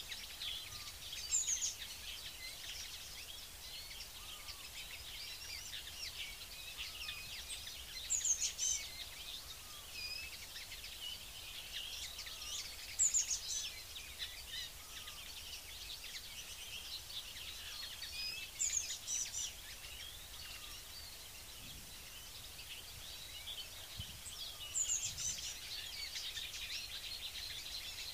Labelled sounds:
Common Linnet (Linaria cannabina)